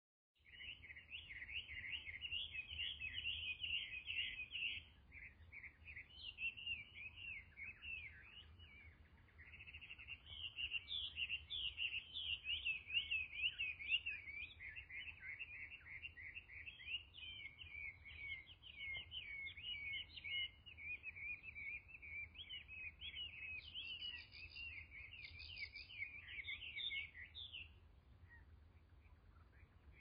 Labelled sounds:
Taiwan Hwamei (Garrulax taewanus)
- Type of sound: song
- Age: adult
- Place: Zhiben Wetland, Taitung County, Taiwan., Taiwan
- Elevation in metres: 10
- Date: 2021-04-27 16:47